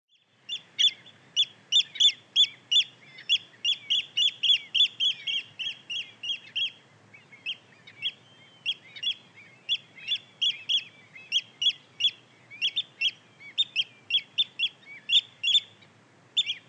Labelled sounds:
Eurasian Oystercatcher (Haematopus ostralegus)
- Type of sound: call
- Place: Björn, Uppland, Sweden
- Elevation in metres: 50
- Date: 2012-06-06 11:15